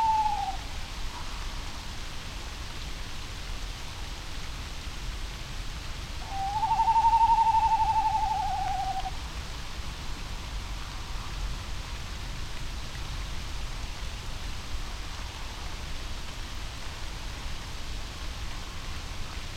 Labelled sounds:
Tawny Owl (Strix aluco)
- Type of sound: call